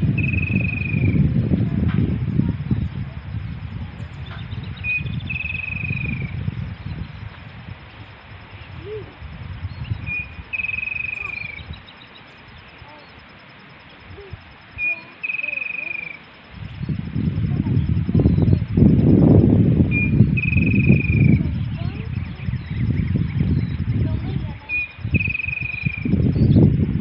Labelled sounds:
Striped Kingfisher (Halcyon chelicuti)
- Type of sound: song